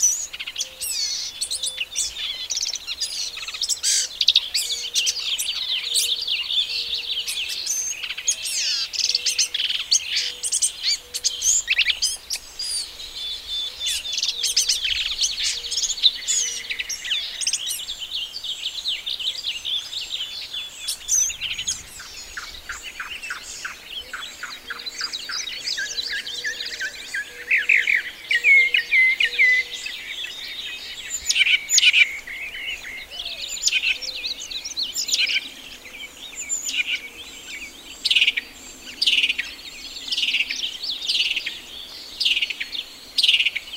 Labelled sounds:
Black-capped Vireo (Vireo atricapilla)
- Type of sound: song